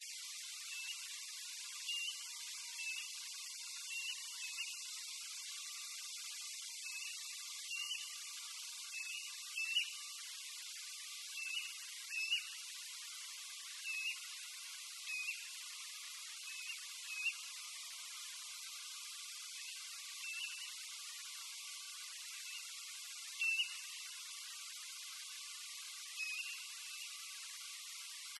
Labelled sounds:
Common Ringed Plover (Charadrius hiaticula)
- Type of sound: nocturnal flight call
- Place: Bremerhaven, Bremen, Germany
- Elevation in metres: 10
- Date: 2021-08-26 02:30